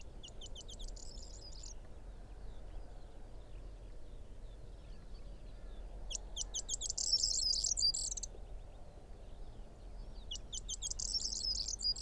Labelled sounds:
Corn Bunting (Emberiza calandra)
- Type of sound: song